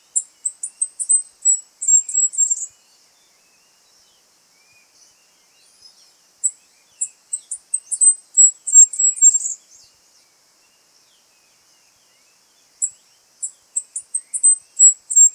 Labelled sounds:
Masked Flowerpiercer (Diglossa cyanea)
- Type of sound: song